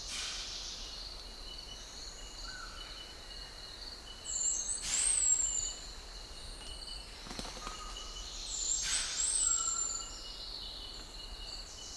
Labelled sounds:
Sao Tome Scops Owl (Otus hartlaubi)
- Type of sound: song